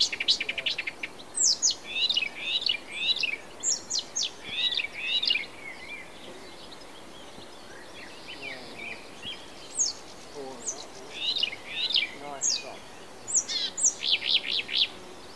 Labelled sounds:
Blyth's Reed Warbler (Acrocephalus dumetorum)